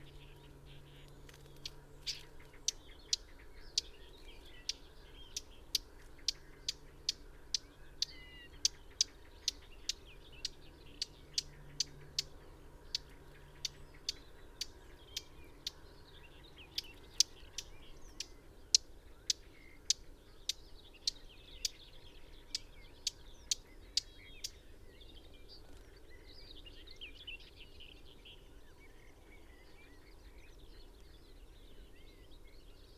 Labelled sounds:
Eurasian Blackcap (Sylvia atricapilla)
- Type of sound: call
- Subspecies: atricapilla
- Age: adult
- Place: Ryedale District (near Helperthorpe), North Yorkshire, England, United Kingdom
- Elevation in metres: 80
- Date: 2022-05-06 06:10
- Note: Blackcap call ... not edited ... background noise